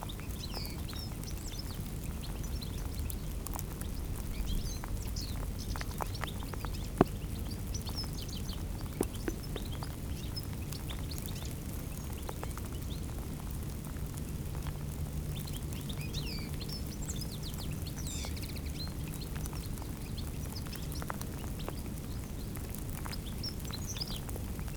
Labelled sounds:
European Goldfinch (Carduelis carduelis)